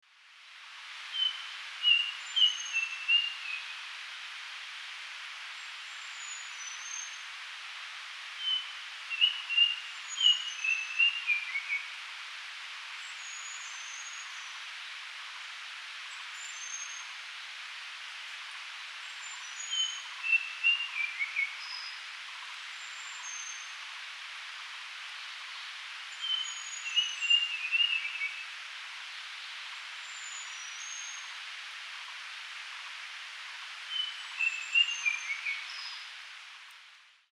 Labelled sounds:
Pale Blue Flycatcher (Cyornis unicolor)
- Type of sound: song
- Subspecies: unicolor
- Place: Nam Kat Yorla Pa (waterfall road), Oudomxay, Laos
- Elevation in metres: 900
- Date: 2023-04-01 08:15